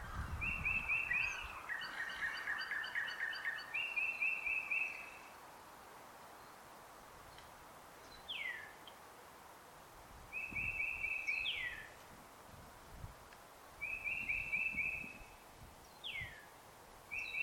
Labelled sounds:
Tufted Titmouse (Baeolophus bicolor)
- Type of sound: song
- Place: Miami Township (near Cleves), Hamilton County, Ohio, United States
- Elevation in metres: 240
- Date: 2022-03-09 13:21